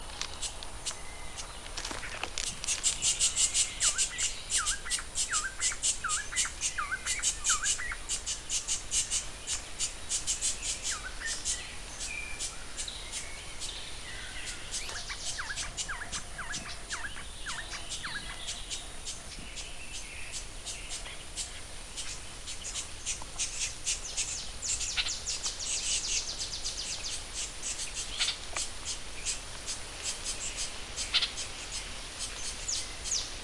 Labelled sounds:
Spotted Wren (Campylorhynchus gularis)
- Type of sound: song
- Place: El Naranjo area, San Luis Potosí, Mexico
- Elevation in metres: 200
- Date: 2000-06-06 11:00
- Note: ID certainty 100%. (Archiv. tape 104 side B track 17 seq. A)